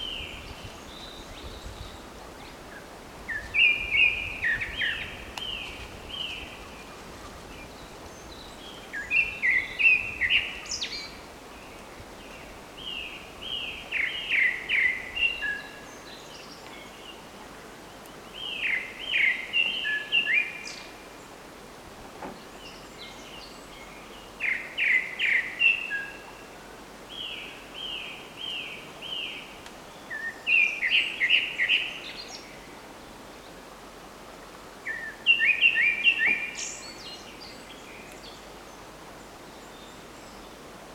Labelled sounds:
Grey-backed Thrush (Turdus hortulorum)
- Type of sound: song